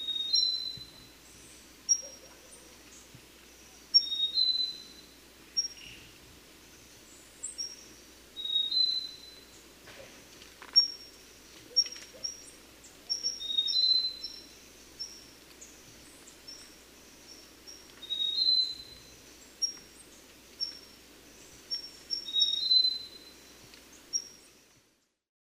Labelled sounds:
Slaty-backed Nightingale-Thrush (Catharus fuscater)
- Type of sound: song